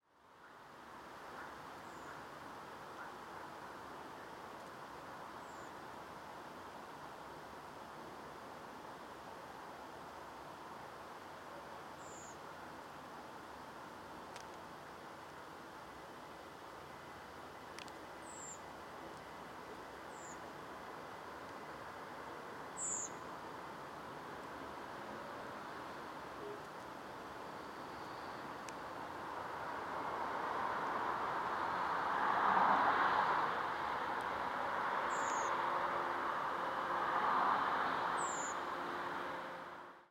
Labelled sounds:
Redwing (Turdus iliacus)
- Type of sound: call, flight call, nocturnal flight call
- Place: Arrondissement Halle-Vilvoorde (near Linkebeek), Vlaams-Brabant, Vlaams Gewest, Belgium
- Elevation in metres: 40
- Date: 2022-03-20 21:42